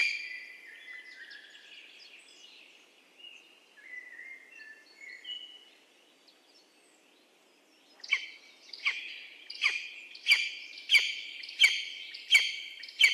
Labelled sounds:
Lesser Spotted Eagle (Clanga pomarina)
- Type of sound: call